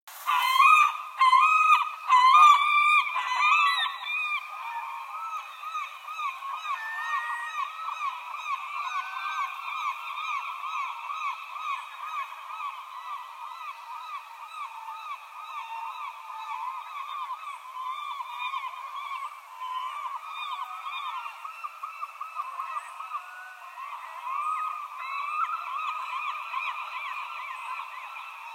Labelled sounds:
Glaucous-winged Gull (Larus glaucescens)
- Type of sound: call
- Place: Port Townsend, Jefferson County, Washington, United States
- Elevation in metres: 0
- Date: 2020-08-28 07:30
- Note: various calls from multiple birds; first loud long call was a bird in flight overhead; others are from rooftops. Most of these birds show signs of introgression with Western Gull but are very much at the Glaucous-winged end of the spectrum